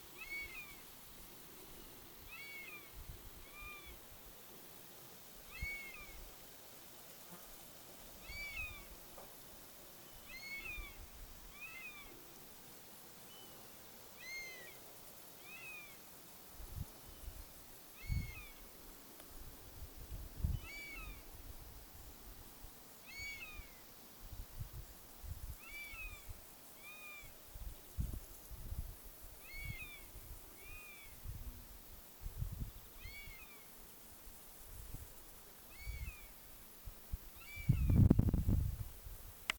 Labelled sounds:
European Honey Buzzard (Pernis apivorus)
- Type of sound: call